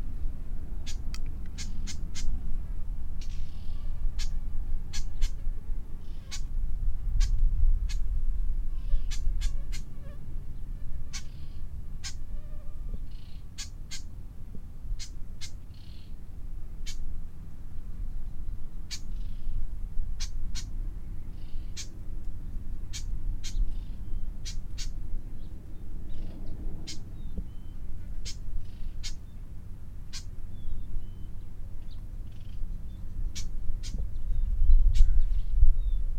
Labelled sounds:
Eurasian Reed Warbler (Acrocephalus scirpaceus)
- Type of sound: call